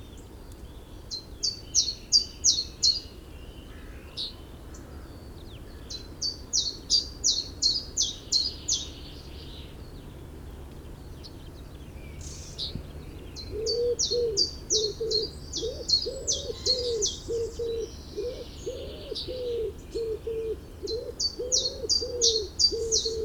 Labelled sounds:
Common Chiffchaff (Phylloscopus collybita)
- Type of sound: song